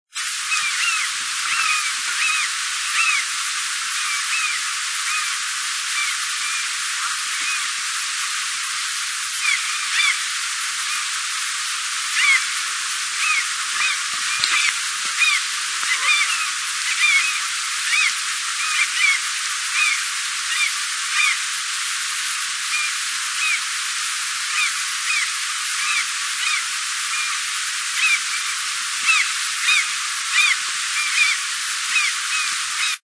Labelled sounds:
Large-billed Tern (Phaetusa simplex)
- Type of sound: song
- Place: Río Alto Madre de Dios, Parque Nacional Manu, Madre de Dios, Peru
- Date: 2006-09-22